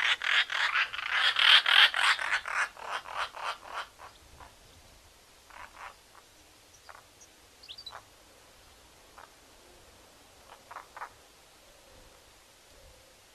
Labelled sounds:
European Roller (Coracias garrulus)